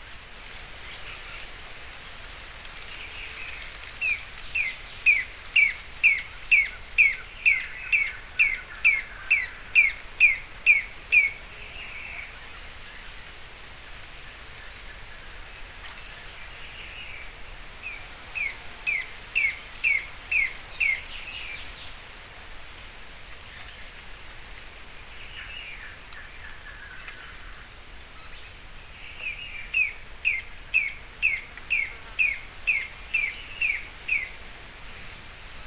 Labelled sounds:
Narrow-billed Antwren (Formicivora iheringi)
- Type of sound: song